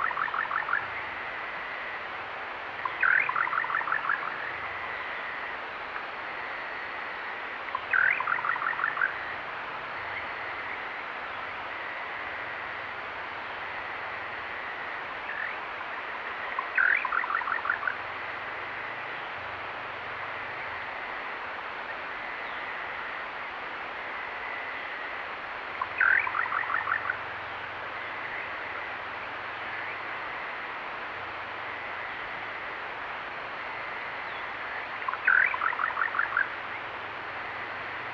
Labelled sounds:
Little Nightjar (Setopagis parvula)
- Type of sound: song